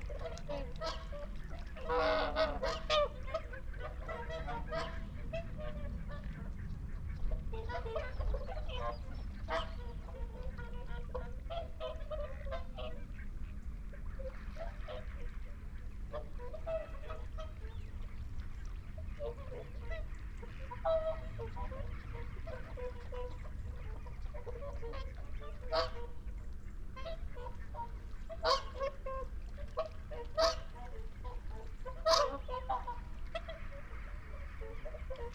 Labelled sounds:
Whooper Swan (Cygnus cygnus)